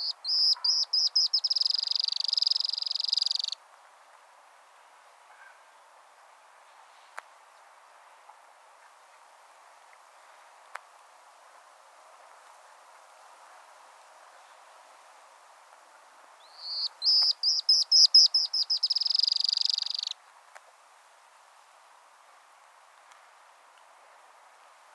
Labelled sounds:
Scribble-tailed Canastero (Asthenes maculicauda)
- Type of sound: song